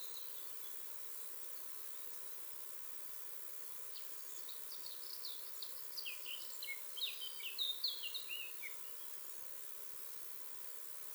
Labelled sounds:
Eurasian Blackcap (Sylvia atricapilla)
- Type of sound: song